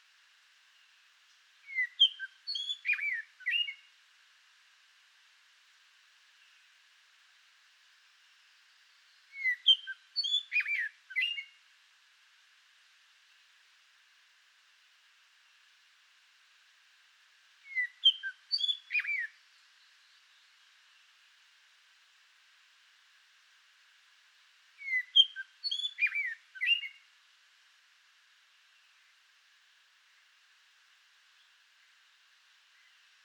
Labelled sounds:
Blue Mockingbird (Melanotis caerulescens)
- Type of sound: song